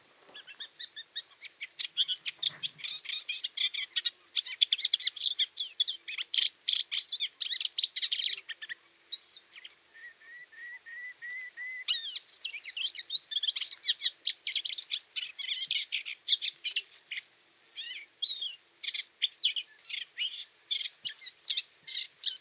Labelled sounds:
Moustached Warbler (Acrocephalus melanopogon)
- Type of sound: song
- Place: D779, Étang de Charnier, Étang de Crey, Camargue, France
- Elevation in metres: 0
- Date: 2022-02-12 15:00